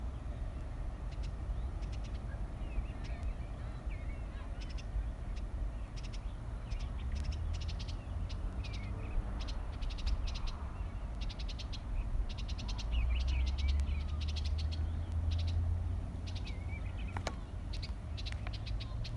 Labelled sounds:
Eastern Bluebird (Sialia sialis)
- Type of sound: call
- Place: Ladd-Peebles Stadium, Mobile County, Alabama, United States
- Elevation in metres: 10
- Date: 2022-01-10 03:00